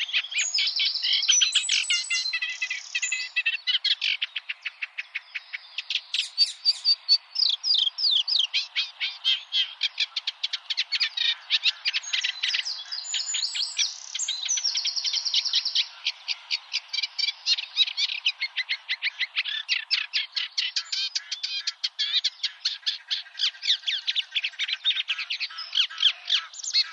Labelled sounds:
Eurasian Reed Warbler (Acrocephalus scirpaceus)
- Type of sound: song